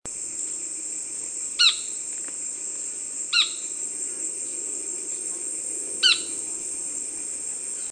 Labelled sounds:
Saffron-crested Tyrant-Manakin (Neopelma chrysocephalum)
- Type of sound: call
- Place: Reserva Biologica da Campina, north of Manaus, Brazil
- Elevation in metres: 80
- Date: 2004-07-31 10:43
- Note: campina - different individual from the one in XC279608